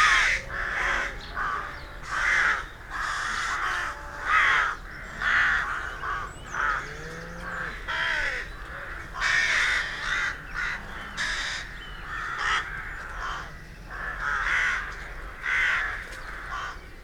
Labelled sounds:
Rook (Corvus frugilegus)